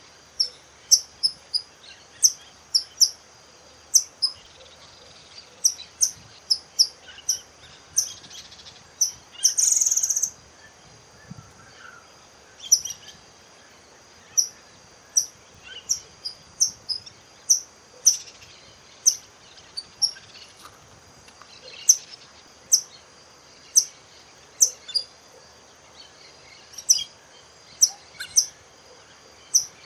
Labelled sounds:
White-throated Kingbird (Tyrannus albogularis)
- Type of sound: song
- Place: Setor Samambaia, mata seca, perto da UFG-Agronomia, Goiânia-Goiás, Brazil
- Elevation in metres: 750
- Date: 2020-02-21 8:28